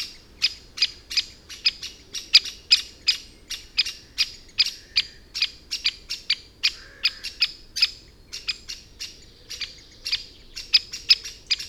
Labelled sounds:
Great Spotted Woodpecker (Dendrocopos major)